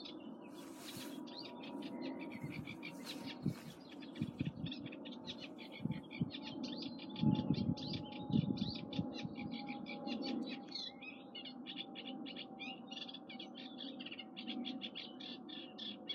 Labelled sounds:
Eurasian Reed Warbler (Acrocephalus scirpaceus)
- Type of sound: song